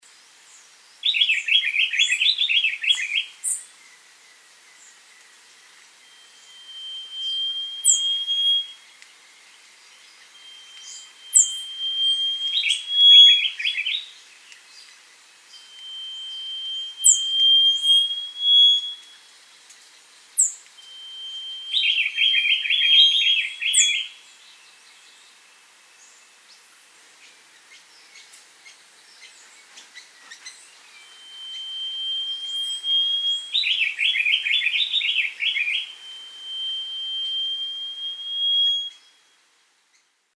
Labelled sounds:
Diademed Tanager (Stephanophorus diadematus)
- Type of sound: song
- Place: Brazil Serra dos Orgaos National Park. Teresopolis, Brazil
- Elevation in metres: 1400
- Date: 2002-09-12 14:30